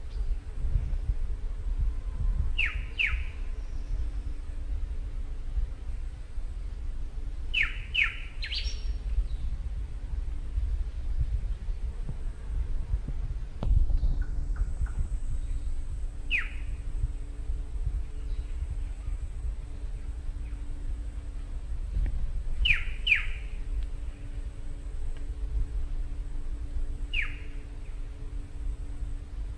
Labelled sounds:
Buff-breasted Wren (Cantorchilus leucotis)